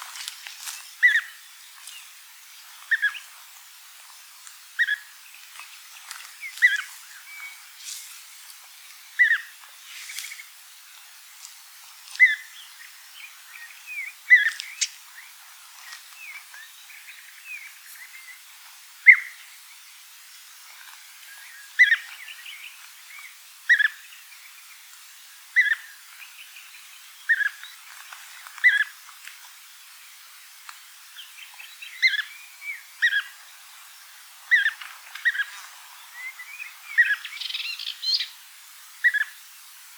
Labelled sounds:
European Bee-eater (Merops apiaster)
- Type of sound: call